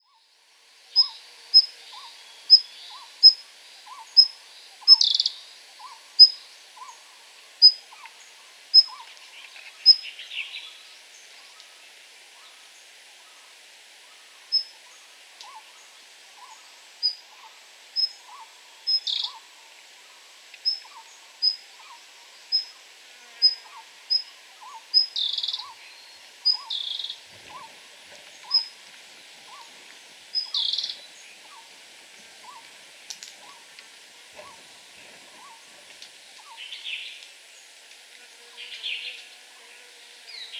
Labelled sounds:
Little Pied Flycatcher (Ficedula westermanni)
- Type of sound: call, song
- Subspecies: australorientis
- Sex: male
- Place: Jeep track 2km NE of Sun Ju, Doi Lang, Thailand
- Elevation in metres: 2100
- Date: 2019-02-21 16:12